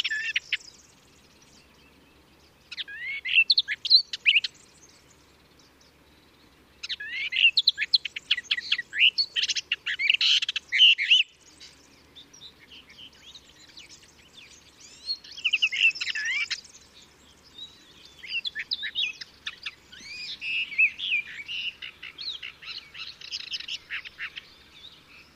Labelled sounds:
Western Orphean Warbler (Curruca hortensis)
- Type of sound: song